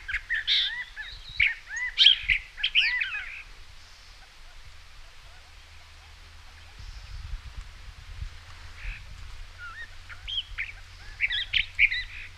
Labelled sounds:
California Thrasher (Toxostoma redivivum)
- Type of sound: song